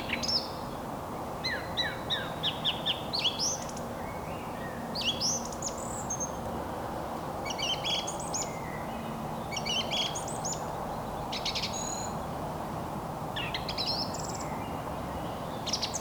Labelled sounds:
Song Thrush (Turdus philomelos)
- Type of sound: song